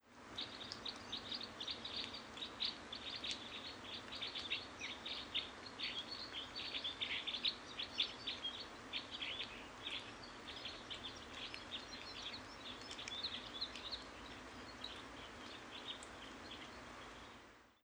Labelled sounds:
Red Crossbill (Loxia curvirostra)
- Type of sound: flight call
- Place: Häggnäs, Vindeln Municipality, Västerbottens län, Sweden
- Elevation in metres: 130
- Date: 2021-10-09 10:00